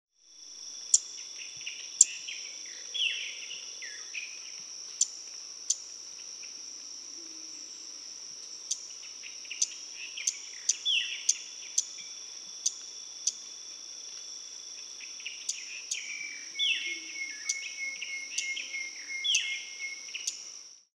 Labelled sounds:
Pale-billed Flowerpecker (Dicaeum erythrorhynchos)
- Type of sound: call
- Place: Kudawa area, Sri Lanka
- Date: 2016-03-31 6:00